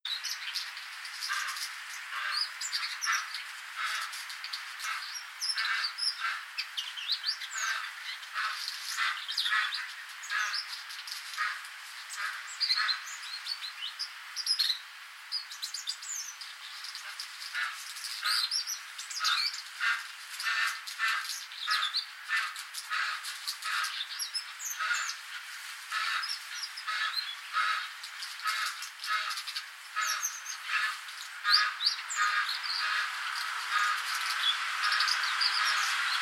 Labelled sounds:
Black Redstart (Phoenicurus ochruros)
- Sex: male
- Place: Chania, Crete, Crete Region, Greece
- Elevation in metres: 20
- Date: 2017-11-14 15:50